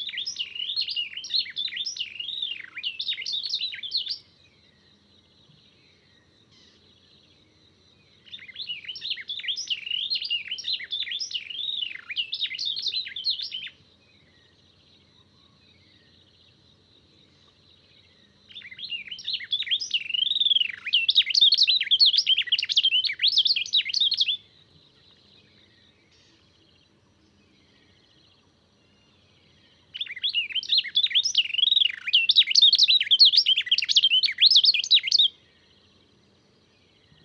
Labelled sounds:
Swamp Grass Babbler (Laticilla cinerascens)
- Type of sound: song